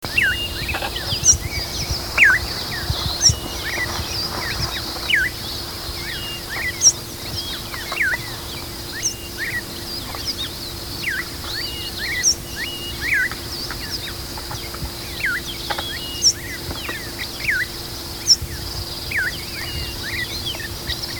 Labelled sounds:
Black-chested Mountain Tanager (Cnemathraupis eximia)
- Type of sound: dawn song
- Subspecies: chloronota
- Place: Yanacocha Reserve, Pichincha, Ecuador
- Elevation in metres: 3500
- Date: 2001-05-12 06:15